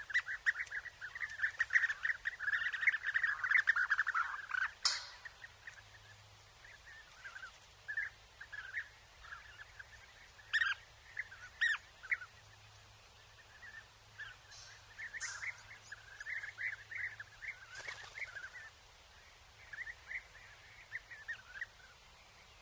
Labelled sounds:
European Bee-eater (Merops apiaster)